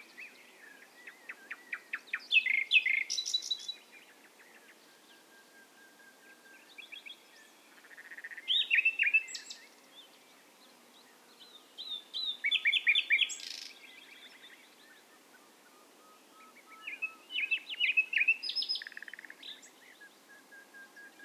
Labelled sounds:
Common Nightingale (Luscinia megarhynchos)
- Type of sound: song